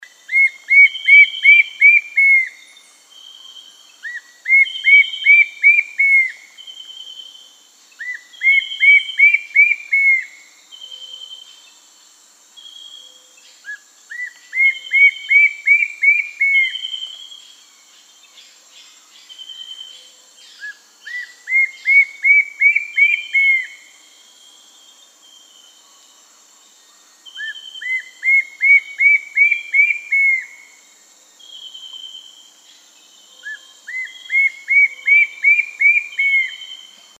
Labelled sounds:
Citron-bellied Attila (Attila citriniventris)
- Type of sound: song
- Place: Allpahuayo-Mishana Reserve, Loreto, Peru
- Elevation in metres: 150
- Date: 2009-12-28 08:20